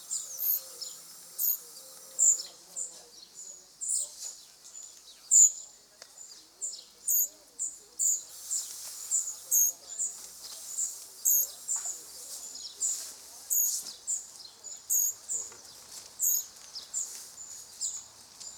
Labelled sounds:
Mediterranean Flycatcher (Muscicapa tyrrhenica)
- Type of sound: call